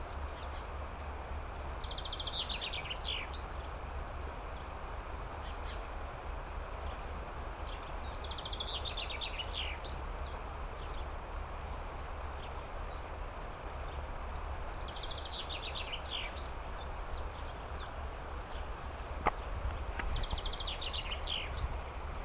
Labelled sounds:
Common Chaffinch (Fringilla coelebs)
- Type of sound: song
- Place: La Litera (near Castillonroy), Huesca, Aragón, Spain
- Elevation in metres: 300
- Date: 2017-03-11 10:30
- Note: Riverside forest. Sunny day